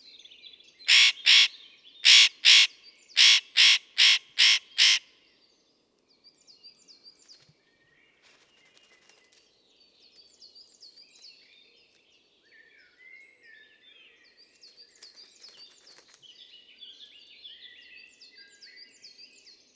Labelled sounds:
Spotted Nutcracker (Nucifraga caryocatactes)
- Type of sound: call